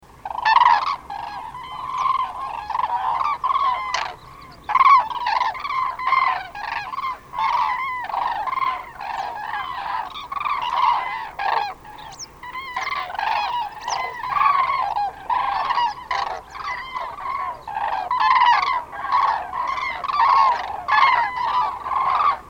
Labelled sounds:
Common Crane (Grus grus)
- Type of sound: flight call
- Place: Konnunsuo, Lappeenranta, South Karelia, Finland
- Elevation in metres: 50
- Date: 2018-08-20 19:00
- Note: Flock of 80 birds mostly +1cy